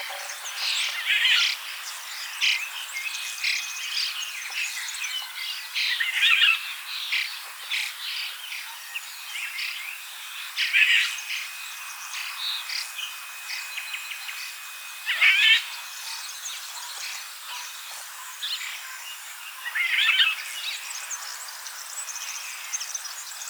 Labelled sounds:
Eurasian Golden Oriole (Oriolus oriolus)
- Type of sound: call